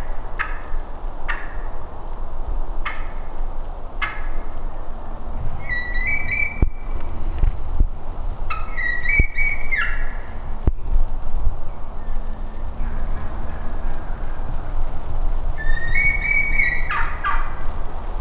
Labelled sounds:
Wild Turkey (Meleagris gallopavo)
- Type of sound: call